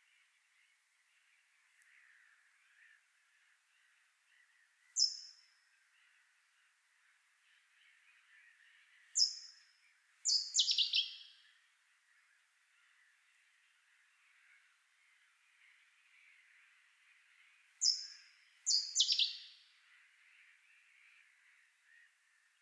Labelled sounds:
Cetti's Warbler (Cettia cetti)
- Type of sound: Night song